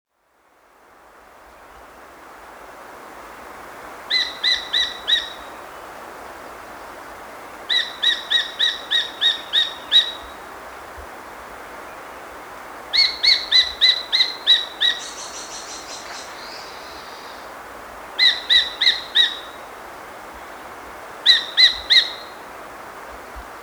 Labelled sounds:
Black-billed Treehunter (Thripadectes melanorhynchus)
- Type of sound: song
- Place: Yanachaga Chemillen, Peru
- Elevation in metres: 1000
- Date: 2006-07-13